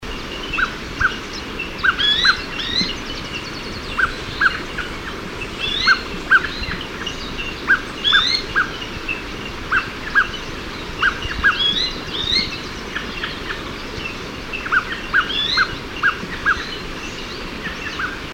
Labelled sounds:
Blackish Tapaculo (Scytalopus latrans)
- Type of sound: song
- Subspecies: latrans
- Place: Sucumbíos: 3 km E Santa Bárbara, Ecuador
- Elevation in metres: 2700
- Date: 1991-09-20 06:00